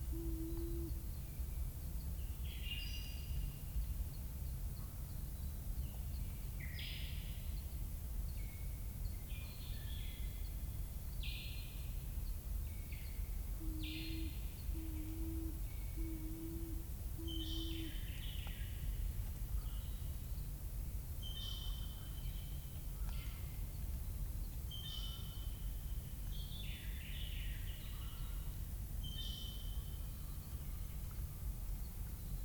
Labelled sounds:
Common Bronzewing (Phaps chalcoptera)